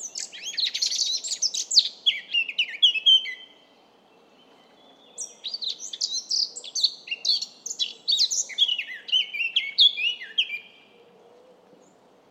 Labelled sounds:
Eurasian Blackcap (Sylvia atricapilla)
- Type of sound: song